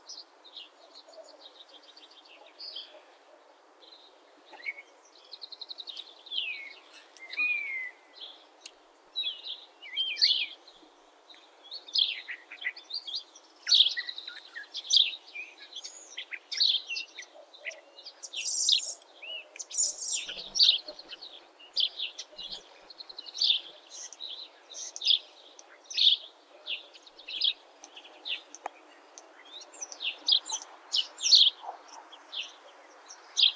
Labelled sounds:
Common Starling (Sturnus vulgaris)
- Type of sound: song